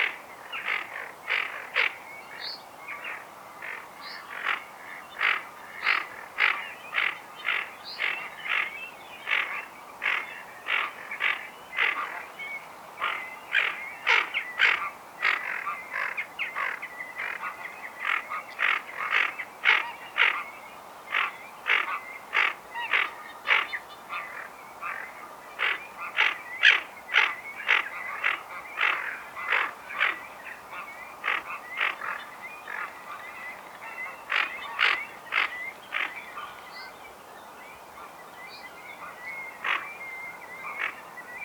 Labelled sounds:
Tufted Duck (Aythya fuligula)
- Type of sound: call